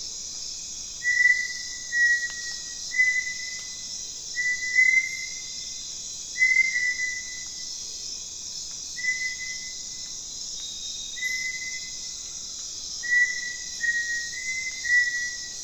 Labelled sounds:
Bartlett's Tinamou (Crypturellus bartletti)
- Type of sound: song